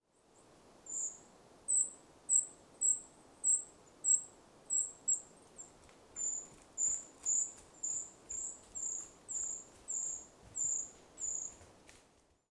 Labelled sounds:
Eurasian Treecreeper (Certhia familiaris)
- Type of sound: call
- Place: Le Bousquet, Aude, Occitanie, France
- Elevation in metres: 1600
- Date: 2021-01-01 11:20
- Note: r-05 + em272 clippy stereo